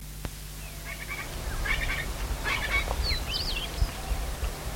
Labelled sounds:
Tibetan Eared Pheasant (Crossoptilon harmani)
- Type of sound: song
- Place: 1 hour from Lhasa, China
- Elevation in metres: 4200
- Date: 2005-06-24